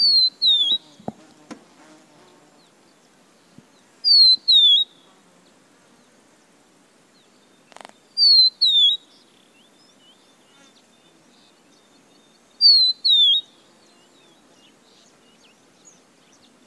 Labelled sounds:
Rufous-naped Lark (Mirafra africana)
- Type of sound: call